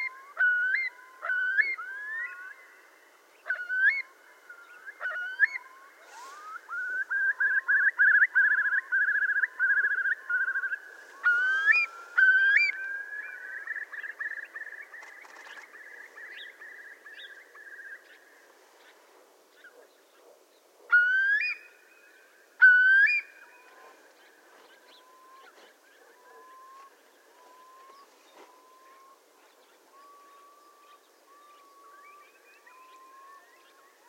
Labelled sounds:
Eurasian Curlew (Numenius arquata)